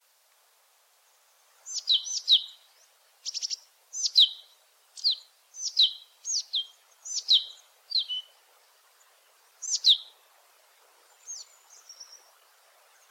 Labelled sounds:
Rufous-vented Tit (Periparus rubidiventris)
- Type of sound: call
- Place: China Qinghai; Nanqian Forest, China
- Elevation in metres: 3700
- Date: 2005-06-14